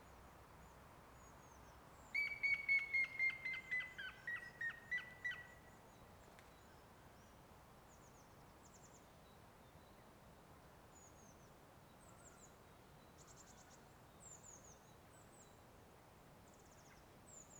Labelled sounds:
Grey-headed Woodpecker (Picus canus)
- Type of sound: song
- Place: Gmina Cisna (near Strzebowiska), Powiat leski, Podkarpackie, Poland
- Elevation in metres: 650
- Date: 2024-02-17 11:21
- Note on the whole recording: no edits